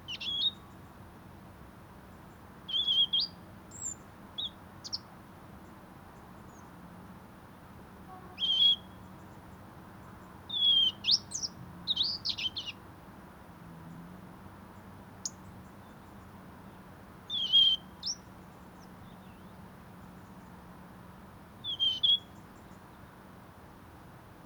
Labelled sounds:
European Robin (Erithacus rubecula)